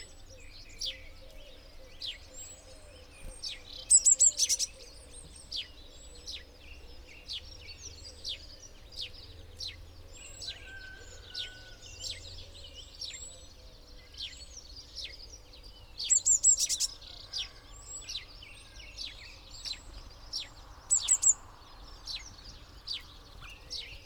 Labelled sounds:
Eurasian Tree Sparrow (Passer montanus)
- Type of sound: call